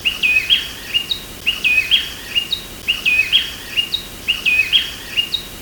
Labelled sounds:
Waller's Starling (Onychognathus walleri)
- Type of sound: song
- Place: Chervemba-area_unspecified_meters, Ndundulu Forest, Udzungwa Mts, Tanzania
- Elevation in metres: 2130
- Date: 1991-09-06 07:04
- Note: Very rarely heard song of the waller's starling - this was just one "burst of 1.5 sec from a individual perching in the top of a tree - have repeated it four times